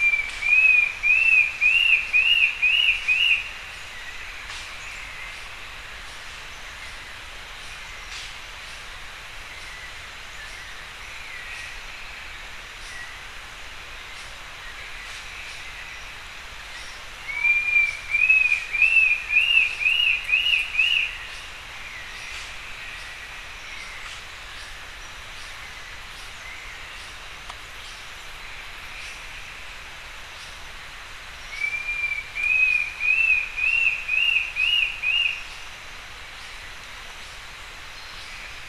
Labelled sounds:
Tufted Antshrike (Mackenziaena severa)
- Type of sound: song